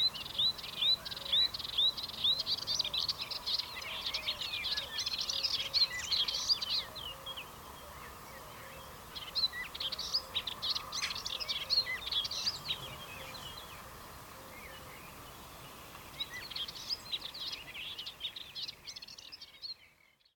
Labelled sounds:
Melodious Warbler (Hippolais polyglotta)
- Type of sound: song